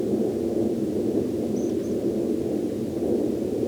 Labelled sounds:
Tree Pipit (Anthus trivialis)
- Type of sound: call, flight call, nocturnal flight call
- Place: Great Britain (near Scopwick), Lincolnshire, England, United Kingdom
- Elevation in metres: 20
- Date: 2022-09-11 04:50